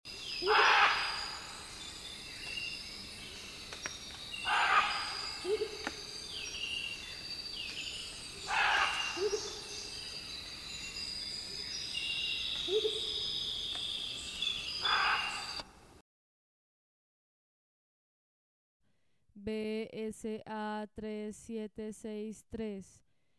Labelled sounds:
Scarlet Macaw (Ara macao)